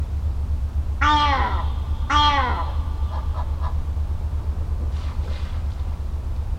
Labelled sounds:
Egyptian Goose (Alopochen aegyptiaca)
- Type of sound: call
- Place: Fußgängerbrücke am alten Hafen (near Eggenstein-Leopoldshafen), Karlsruhe, Baden-Württemberg, Germany
- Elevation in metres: 100
- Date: 2018-10-03 19:00